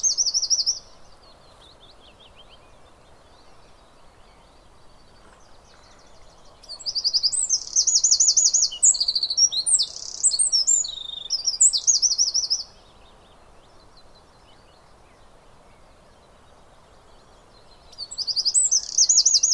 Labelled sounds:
Eurasian Wren (Troglodytes troglodytes)
- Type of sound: song